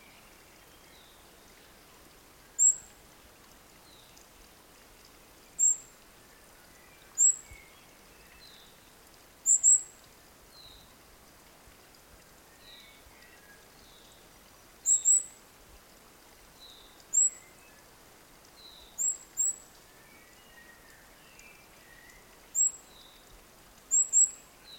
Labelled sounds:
Goldcrest (Regulus regulus)
- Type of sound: call